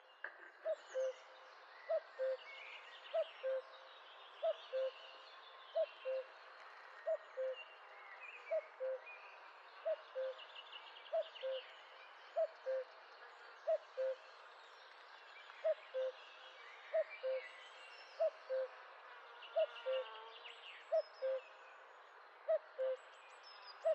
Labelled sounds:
Common Cuckoo (Cuculus canorus)
- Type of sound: song
- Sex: male
- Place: F44 - LA-CHAPELLE-SUR-ERDRE, center, France
- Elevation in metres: 30
- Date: 2022-04-21 11:30